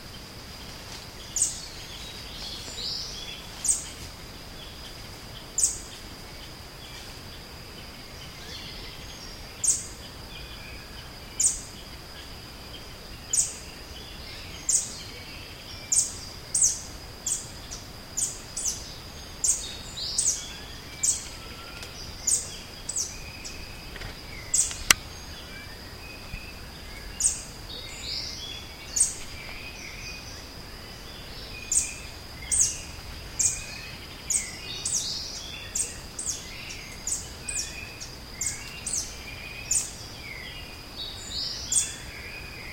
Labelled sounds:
Violet Sabrewing (Campylopterus hemileucurus)
- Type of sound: call